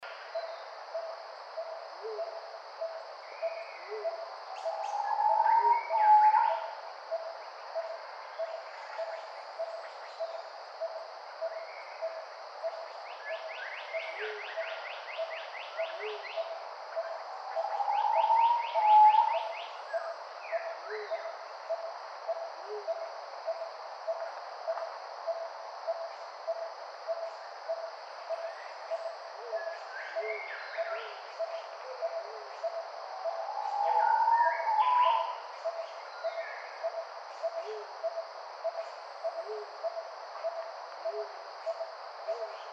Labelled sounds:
Philippine Pitta (Erythropitta erythrogaster)
- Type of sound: song
- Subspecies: erythrogaster
- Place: Nug-As Forest, Alcoy, Cebu, Central Visayas, Philippines
- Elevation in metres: 750
- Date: 2020-03-03 08:24